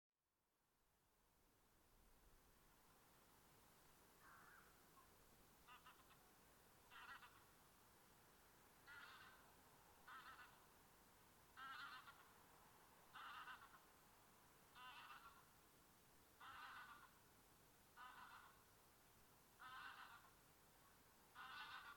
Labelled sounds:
Greylag Goose (Anser anser)
- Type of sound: nocturnal flight call
- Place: Rùm, Highland Council, Scotland, United Kingdom
- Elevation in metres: 10
- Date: 2022-12-02 18:12